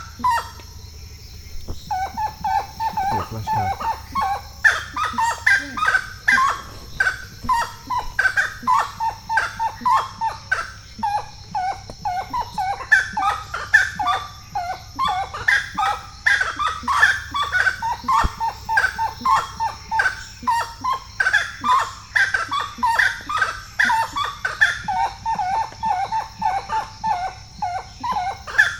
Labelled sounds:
Grey-cowled Wood Rail (Aramides cajaneus)
- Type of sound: song
- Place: Peru
- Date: 2007-10-28